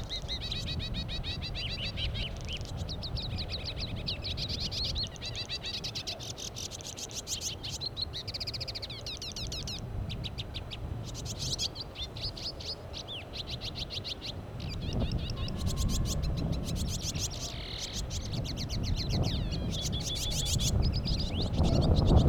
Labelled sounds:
Ethiopian Swallow (Hirundo aethiopica)